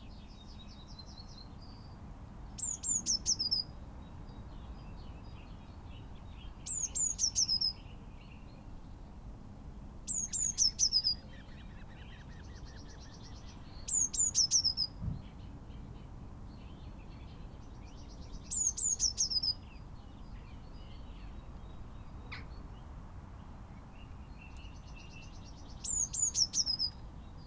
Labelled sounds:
Eurasian Blue Tit (Cyanistes caeruleus)
- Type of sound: call